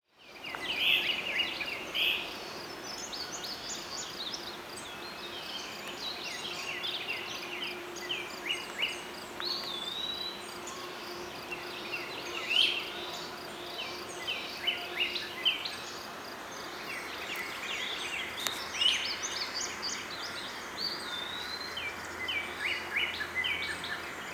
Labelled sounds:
Great Crested Flycatcher (Myiarchus crinitus)
- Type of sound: call
- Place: Spring Valley (near Waynesville), Greene Cty, Ohio, United States
- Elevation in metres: 220
- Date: 2019-05-15 12:30